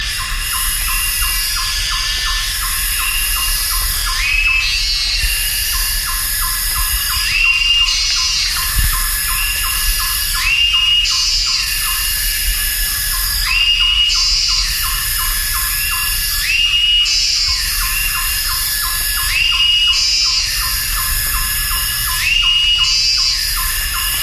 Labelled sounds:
Grey-cheeked Tit-Babbler (Mixornis flavicollis)
- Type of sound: song
- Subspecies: flavicollis
- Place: Yanlapa, Tenjo, Bogor, Jawa Barat, Indonesia
- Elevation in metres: 90
- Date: 1986-04-30 07:20